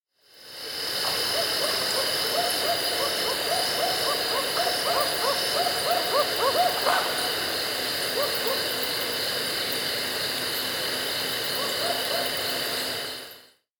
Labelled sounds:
Barking Owl (Ninox connivens)
- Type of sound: song
- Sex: female, male
- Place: Kakadu National Park (near Kakadu), Northern Territory, Australia
- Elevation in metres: 10
- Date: 2012-10-18 05:30
- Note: Pair calling